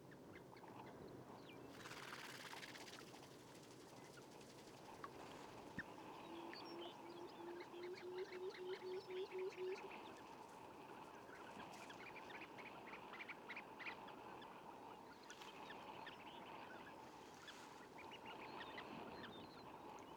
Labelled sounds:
Red Phalarope (Phalaropus fulicarius)
- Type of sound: song